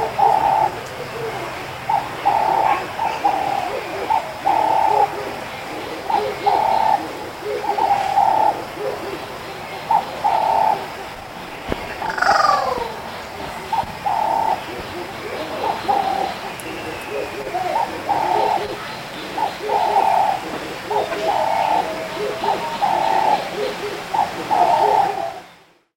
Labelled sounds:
Mourning Collared Dove (Streptopelia decipiens)